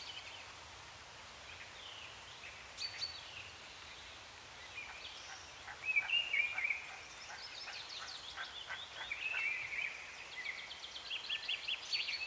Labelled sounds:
Common Merganser (Mergus merganser)
- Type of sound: flight call